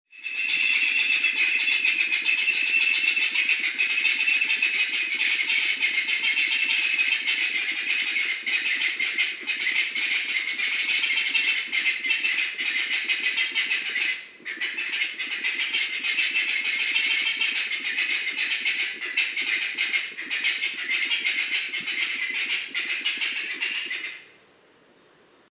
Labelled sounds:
Okinawa Rail (Hypotaenidia okinawae)
- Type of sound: call
- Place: Yambaru area, Okinawa, Japan
- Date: 2015-05-28 16:00